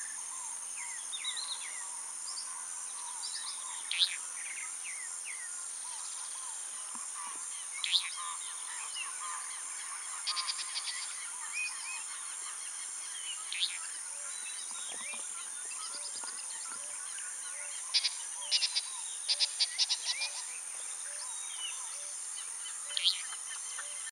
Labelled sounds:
Pied Water Tyrant (Fluvicola pica)
- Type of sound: call